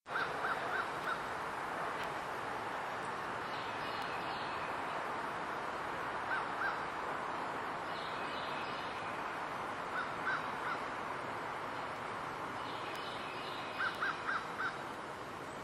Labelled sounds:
American Crow (Corvus brachyrhynchos)
- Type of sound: call
- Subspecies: brachyrhynchos
- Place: My old yard, Croton, New York, United States
- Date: 2010-11-03 06:20
- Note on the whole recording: Several series of short calls by one bird